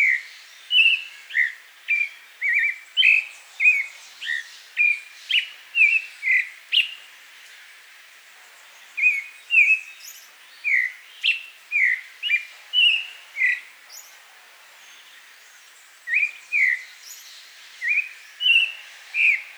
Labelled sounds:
Creamy-bellied Thrush (Turdus amaurochalinus)
- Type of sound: song